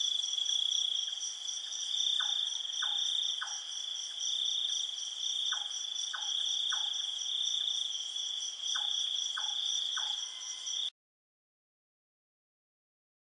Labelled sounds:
Large-tailed Nightjar (Caprimulgus macrurus)
- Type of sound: song